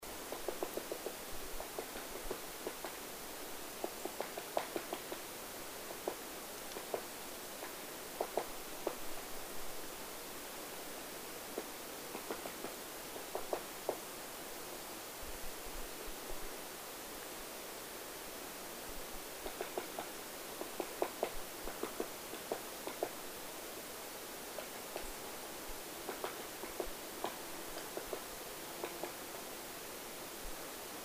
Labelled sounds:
Great Spotted Woodpecker (Dendrocopos major)
- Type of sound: feeding
- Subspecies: major
- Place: North of Panevezys Lithuania, Lithuania
- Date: 2009-08-20 12:00
- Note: call off female feeding on trunk of pine